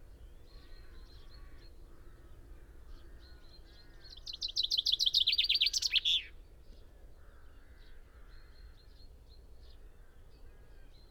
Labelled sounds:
Common Chaffinch (Fringilla coelebs)
- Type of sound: song